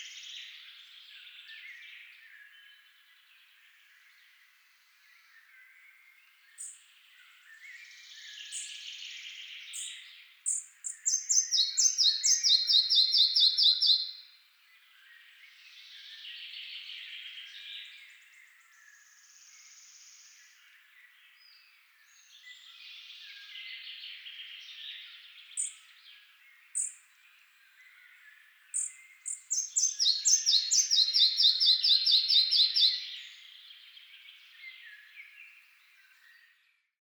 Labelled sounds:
Red-breasted Flycatcher (Ficedula parva)
- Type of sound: song